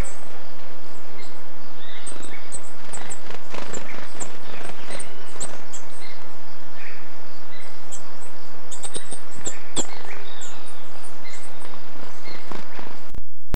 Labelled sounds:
Brassy-breasted Tanager (Tangara desmaresti)
- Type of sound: call